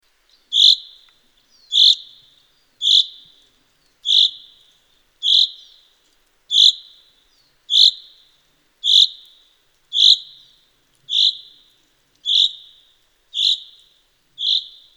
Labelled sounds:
Common Chaffinch (Fringilla coelebs)
- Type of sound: call
- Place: Elsenborn, Bütgenbach, Liège, Belgium
- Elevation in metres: 600
- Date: 2015-03-21